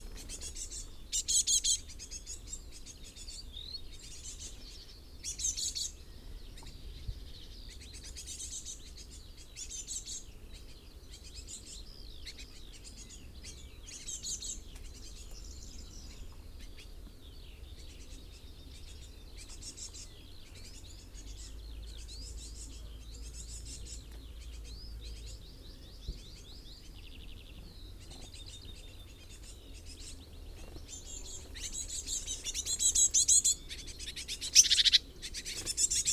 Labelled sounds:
Great Tit (Parus major)
- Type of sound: call
- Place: Ryedale District (near Helperthorpe), North Yorkshire, England, United Kingdom
- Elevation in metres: 80
- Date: 2016-06-13 06:45